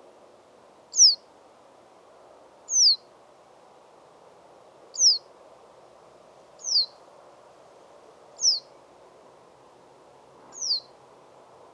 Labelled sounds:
Common Reed Bunting (Emberiza schoeniclus)
- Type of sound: call